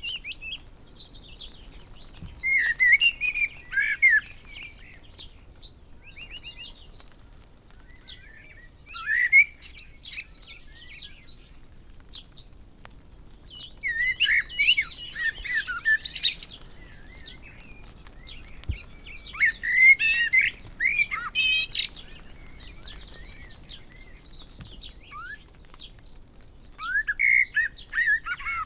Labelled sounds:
Common Blackbird (Turdus merula)
- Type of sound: song